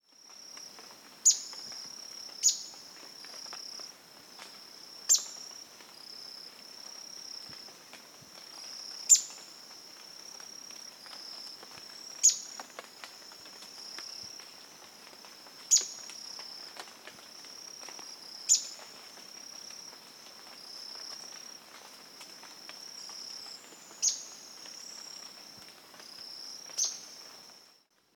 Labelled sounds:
Short-billed Leaftosser (Sclerurus rufigularis)
- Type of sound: call
- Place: Cabo Frio camp -- Biological Dynamics of Forest Fragments Project, Brazil
- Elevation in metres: 160
- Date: 2018-07-02 06:50